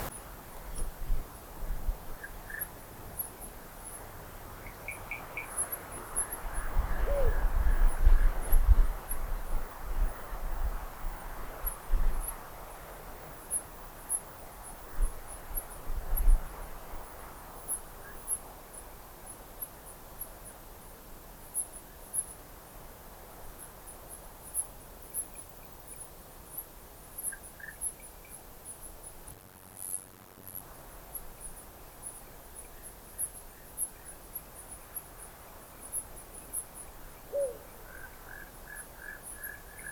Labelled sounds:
Rufous-banded Owl (Strix albitarsis)
- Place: Puerta de Rayo, Subachoque, Cundinamarca, Colombia
- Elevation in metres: 3100
- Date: 2019-03-07 21:50
- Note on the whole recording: Owl in a Montane Forest. We have presence of M.albogularis, A. stygius, S. albitarsis, G.jardinii and T.furcata in the zone. I heard this sound around 18:30 and 21:50. The sound was detected by Song Meter 2 device. Edited to low the wind's noise